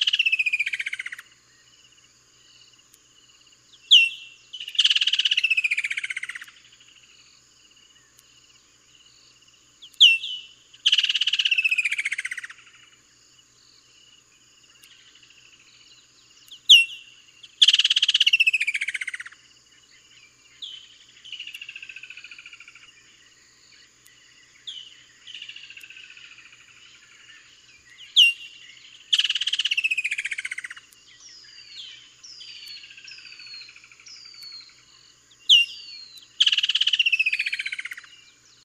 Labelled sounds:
Woodland Kingfisher (Halcyon senegalensis)
- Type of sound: call